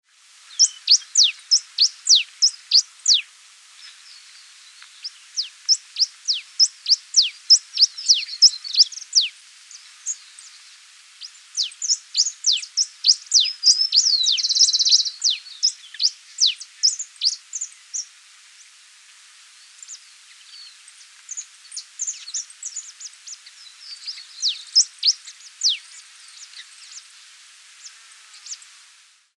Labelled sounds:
Black-and-rufous Warbling Finch (Poospiza nigrorufa)
- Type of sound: song
- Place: Saladillo, Buenos Aires, Argentina